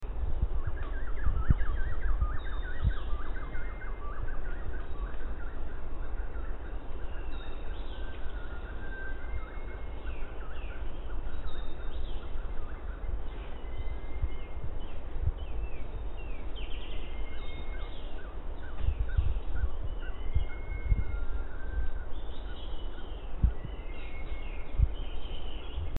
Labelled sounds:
Chestnut Wood Quail (Odontophorus hyperythrus)
- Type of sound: song
- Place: R. N. Rio Blanco, Caldas, Colombia
- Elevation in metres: 2800
- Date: 2008-02-11 06:55
- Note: 95%, birds not seen. Should be only Odontophorus here